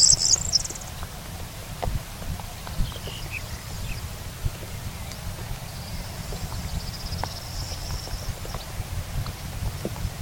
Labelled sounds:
Black-headed Bunting (Emberiza melanocephala)
- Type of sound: song